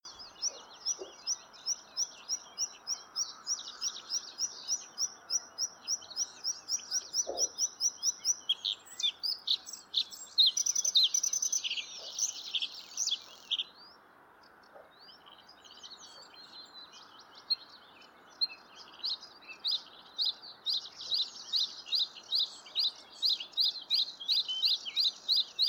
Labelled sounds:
Bluethroat (Luscinia svecica)
- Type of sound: song
- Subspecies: cyanecula
- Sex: male
- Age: adult
- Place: Harburg (near Drage), Niedersachsen, Germany
- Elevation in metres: 0
- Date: 2018-04-19 01:00